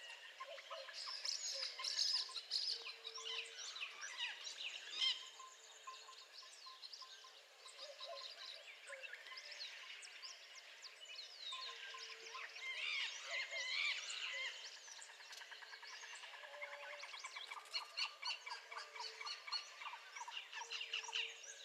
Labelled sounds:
Curve-billed Thrasher (Toxostoma curvirostre)